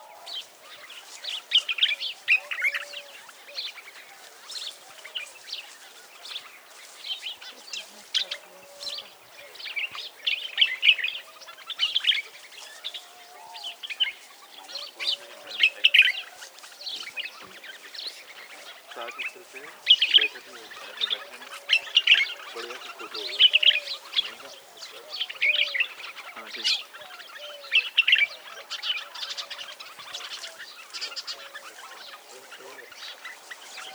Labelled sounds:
White-eared Bulbul (Pycnonotus leucotis)
- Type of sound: song
- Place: Kachchh (near Luna), Gujarat, India
- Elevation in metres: 0
- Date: 2012-02-18 08:00